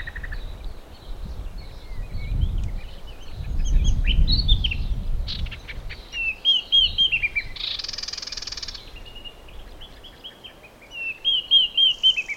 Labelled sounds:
Chestnut-vented Warbler (Curruca subcoerulea)